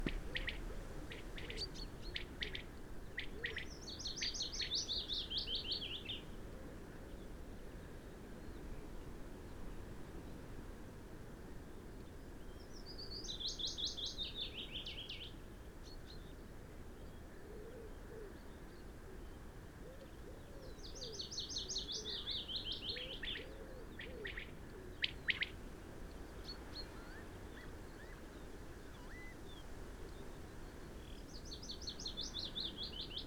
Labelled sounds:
Common Quail (Coturnix coturnix)
- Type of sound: call
- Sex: male
- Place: Ryedale District (near Helperthorpe), North Yorkshire, England, United Kingdom
- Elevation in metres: 80
- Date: 2014-05-02 06:54
- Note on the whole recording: Quail call sound scape ... not filtered ... parabolic